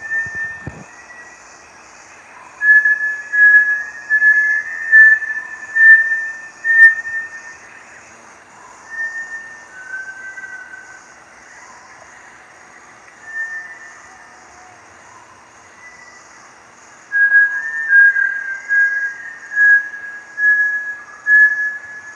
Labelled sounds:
Bartlett's Tinamou (Crypturellus bartletti)